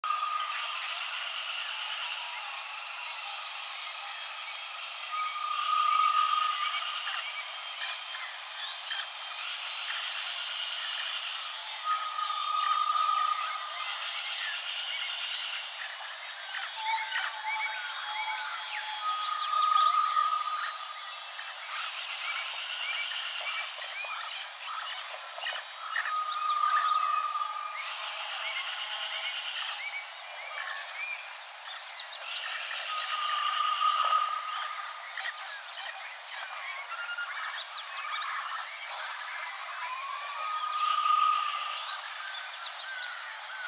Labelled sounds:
Grey Tinamou (Tinamus tao)
- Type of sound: call
- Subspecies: tao
- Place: Tapajós National Forest, Brazil
- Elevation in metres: 170
- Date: 2016-11-30 06:30
- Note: Terra firme forest, at the observation tower in km 67 of the Flona